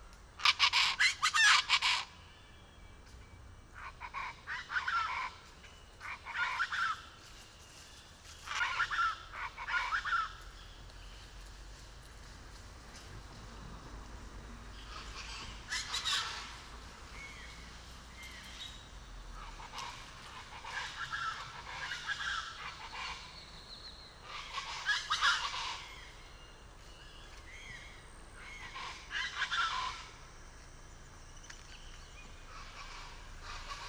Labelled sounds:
Plain Chachalaca (Ortalis vetula)
- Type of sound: song
- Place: UJAT Dacbiol, Villahermosa, Centro Municipality, Tabasco, Mexico
- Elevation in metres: 10
- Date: 2024-03-25 05:54